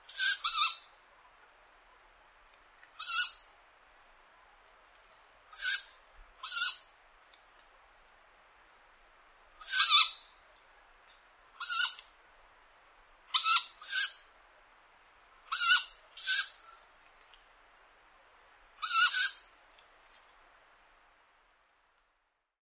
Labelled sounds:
Tawny Owl (Strix aluco)
- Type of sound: begging call